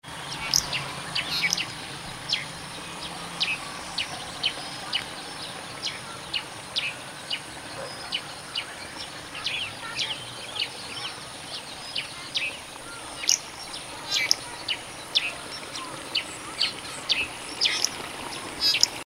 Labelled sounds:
Lesser Striped Swallow (Cecropis abyssinica)
- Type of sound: song
- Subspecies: maxima
- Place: Boseme Inn, Mundemba, Cameroon
- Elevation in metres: 100
- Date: 2012-03-28
- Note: several birds sitting on the lines outside the hotel grounds